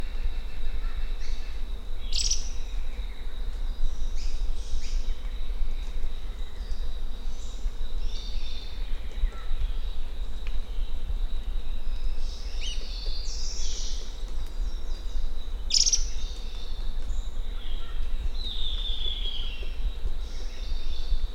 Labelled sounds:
Ochre-breasted Foliage-gleaner (Anabacerthia lichtensteini)
- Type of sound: song
- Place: Bandeira, Minas Gerais, Brazil
- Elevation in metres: 400
- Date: 2016-09-19 10:00